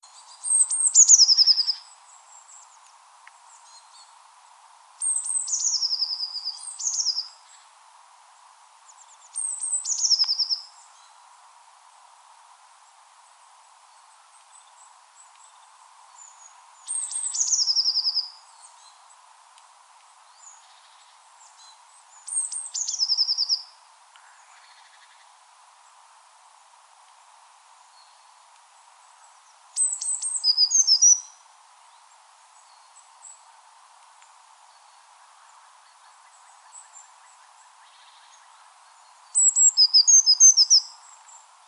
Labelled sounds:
Eurasian Blue Tit (Cyanistes caeruleus)
- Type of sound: song
- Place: Siebentischwald, Augsburg, Bavarian Swabia, Bavaria, Germany
- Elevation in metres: 500
- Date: 2014-01-12